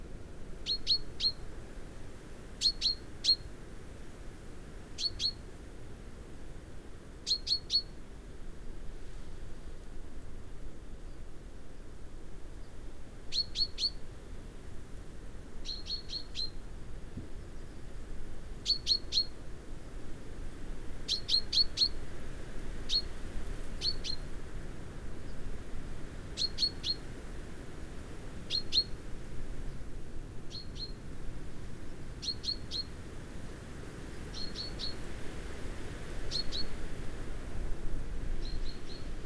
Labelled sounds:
Common Chaffinch (Fringilla coelebs)
- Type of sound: call
- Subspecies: coelebs
- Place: Great Britain (near Helperthorpe), North Yorkshire, England, United Kingdom
- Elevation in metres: 80
- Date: 2019-02-18 06:48